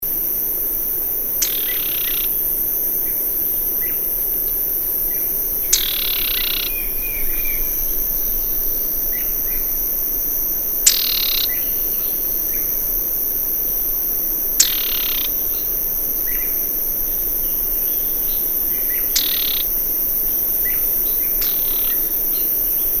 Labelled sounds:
Rufous-capped Spinetail (Synallaxis ruficapilla)
- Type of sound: call
- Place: Intervales State Park. Carmo road, Brazil
- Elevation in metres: 900
- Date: 2002-08-12 14:47
- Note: secondary humid forest